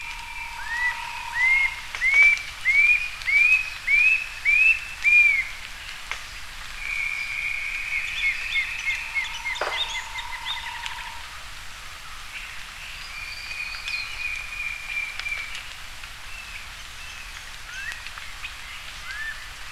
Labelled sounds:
Grey-hooded Attila (Attila rufus)